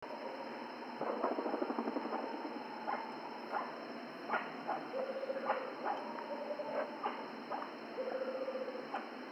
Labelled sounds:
Dusky-legged Guan (Penelope obscura)
- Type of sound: call, wing sound
- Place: Caconde, São Paulo, Brazil
- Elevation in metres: 900
- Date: 2020-02-08 04:30